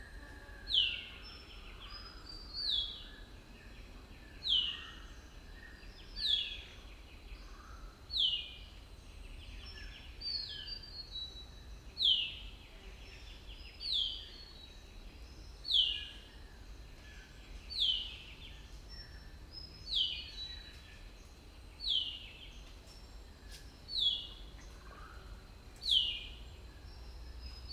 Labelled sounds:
Everett's Thrush (Zoothera everetti)
- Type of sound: song
- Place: Ranau, Ranau, Sabah, Malaysia
- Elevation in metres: 1600
- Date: 2023-03-25 08:15